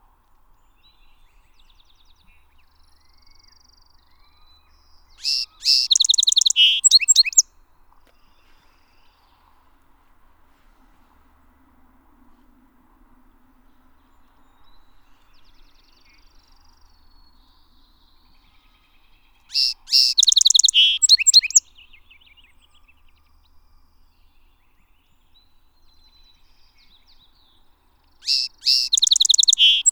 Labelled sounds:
Song Sparrow (Melospiza melodia)
- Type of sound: song